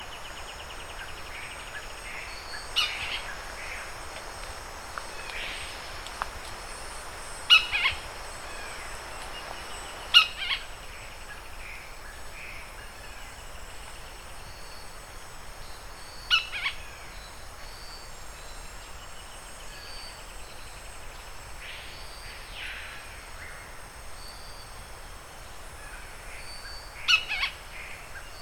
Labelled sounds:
Ruddy Spinetail (Synallaxis rutilans)